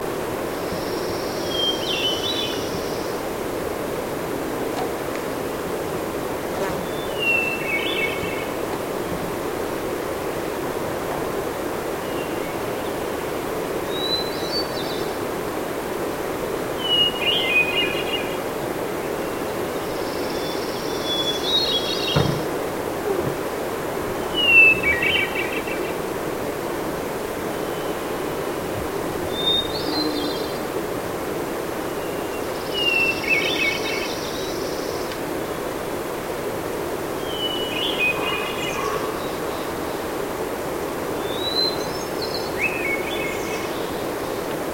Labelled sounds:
Hermit Thrush (Catharus guttatus)
- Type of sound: song
- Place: Mosquito Meadow Road, near Sherman Pass, Tulare County, California, United States
- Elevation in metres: 2700
- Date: 2017-07-03 15:29
- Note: Songs of multiple hermit thrushes on the downslope side of the road. Habitat: open forest with white fir, lodgepole pine, Jeffrey pine, sugar pine, some western white pine, and montane chaparral. Equipment: Sony PCM-M10 recorder, Sennheiser ME62 microphone, and a Telinga 22 inch parabolic dish. Edits to the file: trimmed at both ends and normalized to -3 dB